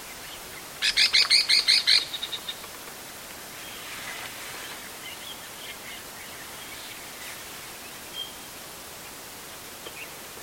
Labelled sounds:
Cardinal Woodpecker (Dendropicos fuscescens)
- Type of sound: call
- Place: Letskraal, Graaff Reinet, South Africa
- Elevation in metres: 1100
- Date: 2018-03-21 09:00